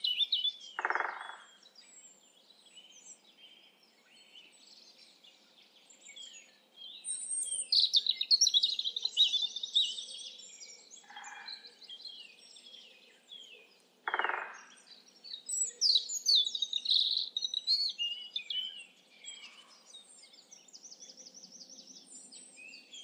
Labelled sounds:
European Robin (Erithacus rubecula)
- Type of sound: song